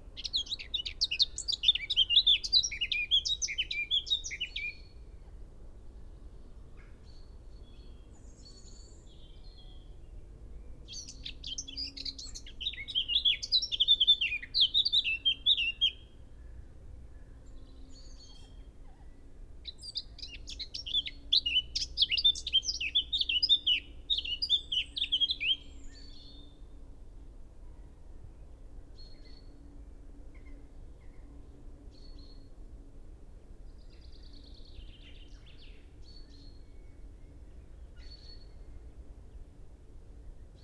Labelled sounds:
Eurasian Blackcap (Sylvia atricapilla)
- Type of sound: song